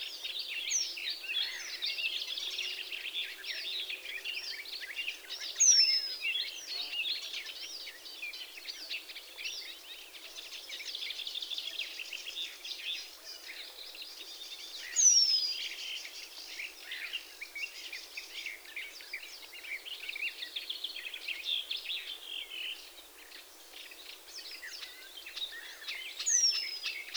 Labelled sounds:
Eurasian Penduline Tit (Remiz pendulinus)
- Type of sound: call